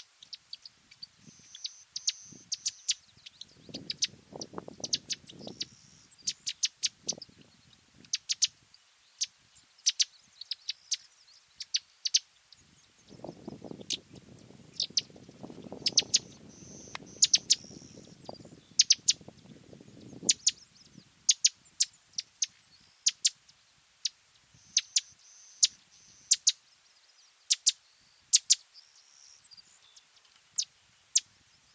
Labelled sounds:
Sedge Wren (Cistothorus stellaris)
- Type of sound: call